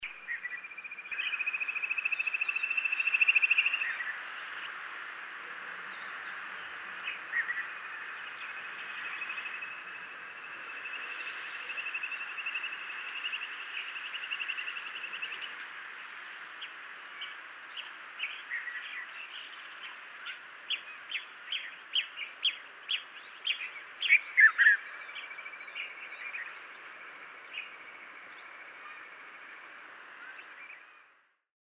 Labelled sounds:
Jungle Bush Quail (Perdicula asiatica)
- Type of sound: song
- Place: Bokkapuram area, The Nilgiris County, Tamil Nadu, India
- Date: 2017-04-17 18:30
- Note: ID certainty 60%. Trill at dusk from an area where Jungle Bushquails were present